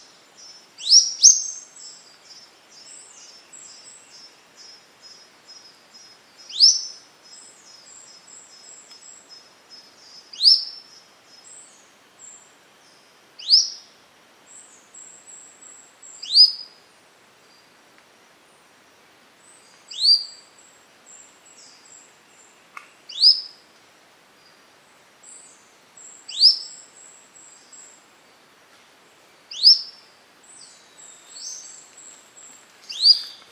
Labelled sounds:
Plain Xenops (Xenops minutus)
- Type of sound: call